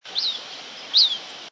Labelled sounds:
Southern Scrub Flycatcher (Sublegatus modestus)
- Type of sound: call
- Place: Brazil Porteiras, Altinho, Pernambuco, Brazil
- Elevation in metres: 460
- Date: 2005-12-23 10:00